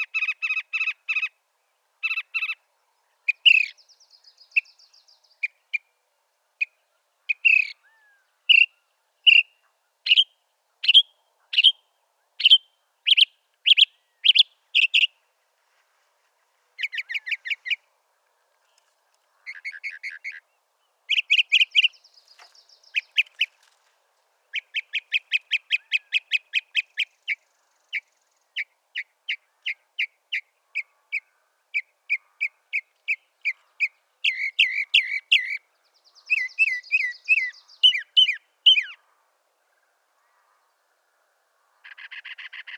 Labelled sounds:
Northern Mockingbird (Mimus polyglottos)